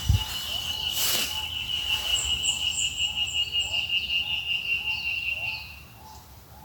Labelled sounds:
Common Cicadabird (Edolisoma tenuirostre)
- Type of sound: song
- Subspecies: tenuirostre
- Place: Bilambil Heights, New South Wales, Australia
- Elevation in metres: 0
- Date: 2020-10-22 07:10